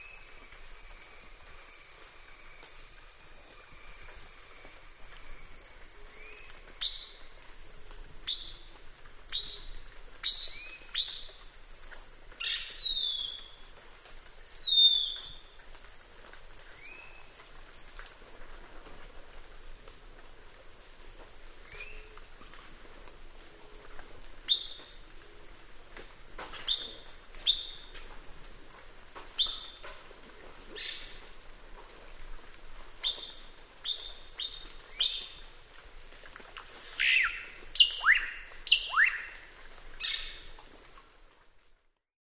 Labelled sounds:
Melodious Blackbird (Dives dives)
- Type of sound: call